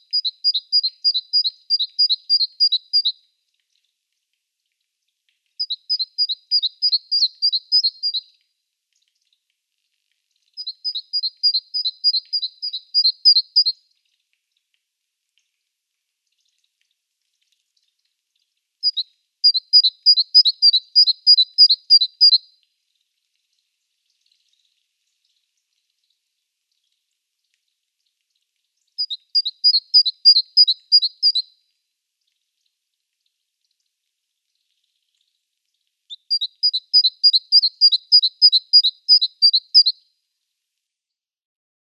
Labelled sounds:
Great Tit (Parus major)
- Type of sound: song